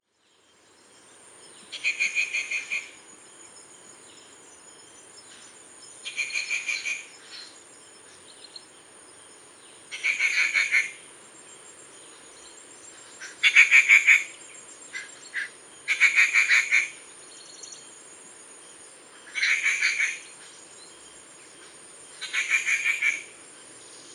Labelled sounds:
Rufous Treepie (Dendrocitta vagabunda)
- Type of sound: call
- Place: Keezhanthoor, Idukki, Kerala, India
- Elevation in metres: 600
- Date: 2022-07-23 16:30